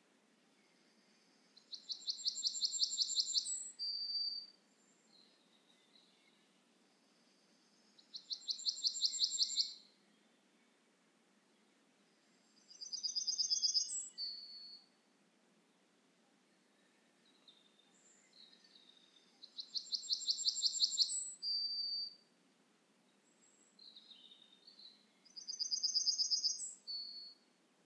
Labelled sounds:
Yellowhammer (Emberiza citrinella)